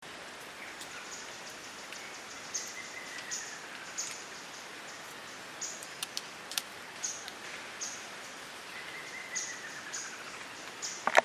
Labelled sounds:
Plain Antvireo (Dysithamnus mentalis)
- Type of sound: song
- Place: Porto Estrela, Mato Grosso, Brazil
- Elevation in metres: 300
- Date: 2017-07-02 17:00